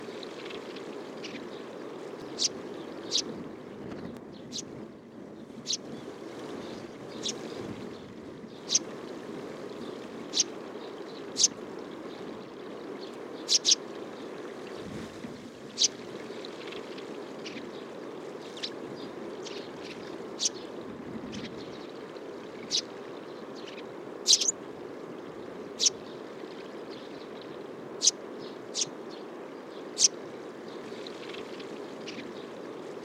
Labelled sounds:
Eurasian Tree Sparrow (Passer montanus)
- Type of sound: call
- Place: Derrynafinnia, County Cork, Ireland
- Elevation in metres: 10
- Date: 2021-05-08 13:00
- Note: Calls from a migrant, near the lighthouse